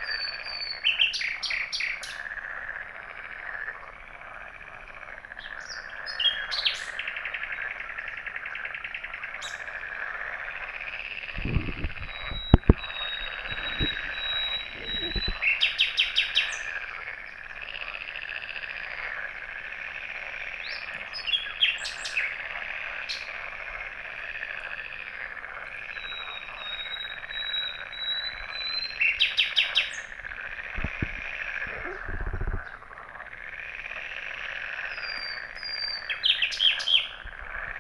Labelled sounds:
Common Nightingale (Luscinia megarhynchos)
- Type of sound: song